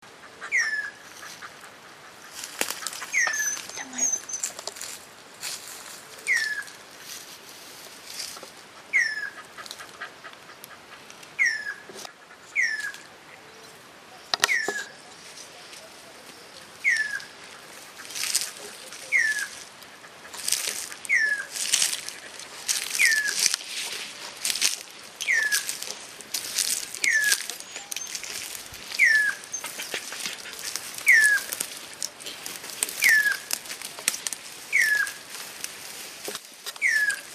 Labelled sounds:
Chestnut-crowned Antpitta (Grallaria ruficapilla)
- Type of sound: call
- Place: Provincia de Imbabura, Ecuador
- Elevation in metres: 2100
- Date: 2018-06-04 15:00